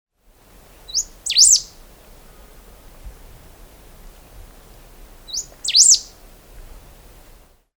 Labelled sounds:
Serra Finch (Embernagra longicauda)
- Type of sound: song
- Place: Iramaia, Bahia., Brazil
- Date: 2008-10-24 10:10